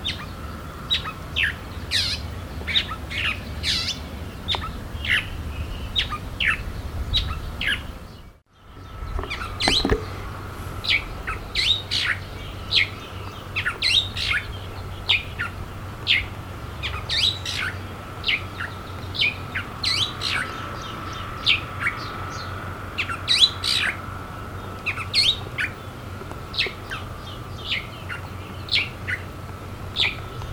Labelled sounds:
San Cristobal Mockingbird (Mimus melanotis)
- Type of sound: song